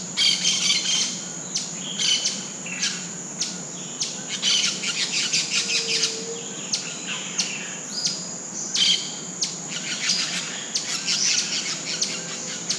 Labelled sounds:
Green-throated Mango (Anthracothorax viridigula)
- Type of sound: call